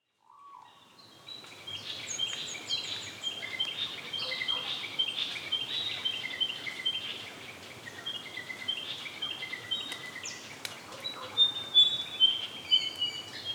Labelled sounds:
Northern Fantail (Rhipidura rufiventris)
- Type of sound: song
- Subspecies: isura
- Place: Twin Bridges (near Rossville), Cook Shire, Queensland, Australia
- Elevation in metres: 200
- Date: 2018-09-05 08:00
- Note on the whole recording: Repetitive variation of song along with typical phrases